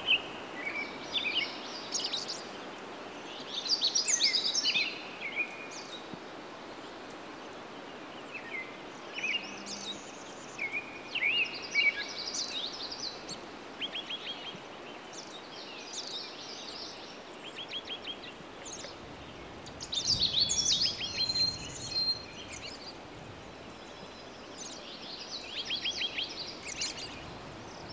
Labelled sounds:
Canada Warbler (Cardellina canadensis)
- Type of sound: song